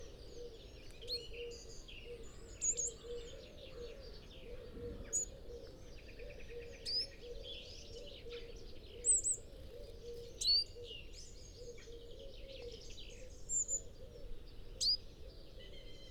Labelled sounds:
Coal Tit (Periparus ater)
- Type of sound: call, song
- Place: Ryedale District (near Helperthorpe), North Yorkshire, England, United Kingdom
- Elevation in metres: 80
- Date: 2017-03-05 07:04